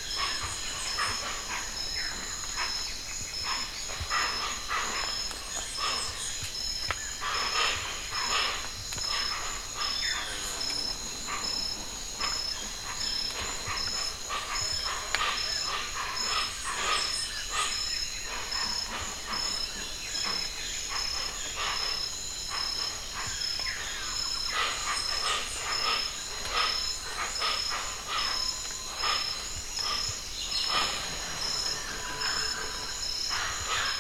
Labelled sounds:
Hoatzin (Opisthocomus hoazin)
- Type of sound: call